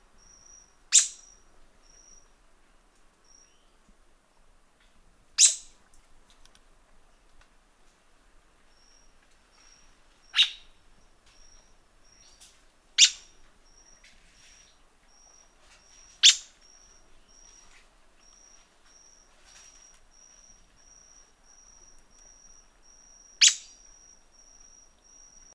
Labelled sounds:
Chestnut-crowned Gnateater (Conopophaga castaneiceps)
- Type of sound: call